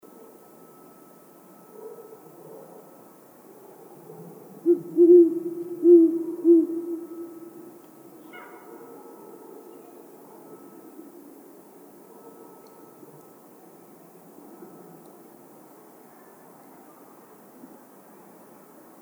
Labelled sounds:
Great Horned Owl (Bubo virginianus)
- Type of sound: call, duet, song
- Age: adult
- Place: Brookline, Hillsborough County, New Hampshire, United States
- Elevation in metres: 70
- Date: 2021-01-01 18:30